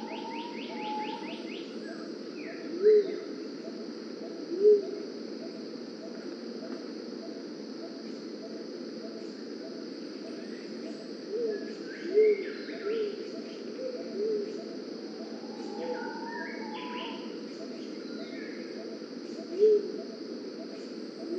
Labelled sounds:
Black-chinned Fruit Dove (Ptilinopus leclancheri)
- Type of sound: song